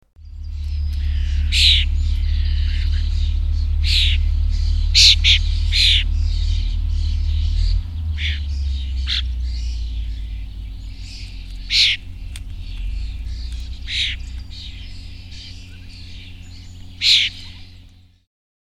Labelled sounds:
Common Starling (Sturnus vulgaris)
- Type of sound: call
- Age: juvenile
- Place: Lauhjoki, Heinola, Finland
- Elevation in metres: 90
- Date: 1987-06-19